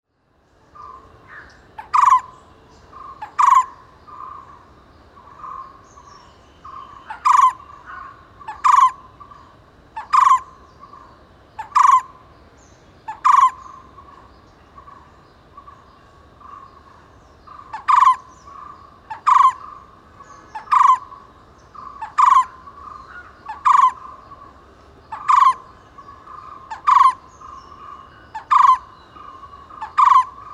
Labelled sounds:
White-cheeked Barbet (Psilopogon viridis)
- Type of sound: song
- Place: Indian Institute of Science (IISc) Campus, Karnataka, India
- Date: 2019-04-04 9:47